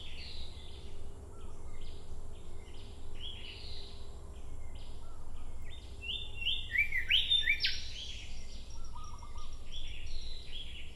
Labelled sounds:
Mangrove Whistler (Pachycephala cinerea)
- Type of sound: song